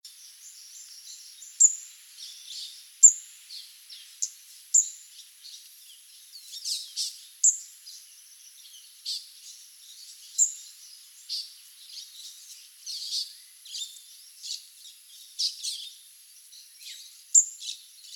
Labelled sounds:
Scarlet-backed Flowerpecker (Dicaeum cruentatum)
- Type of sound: call
- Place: West Coast Park, Singapore
- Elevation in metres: 10
- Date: 2020-04-02 10:09
- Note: Same individual as the other recording by me from the same site, one minute apart. Recordings spliced as people were talking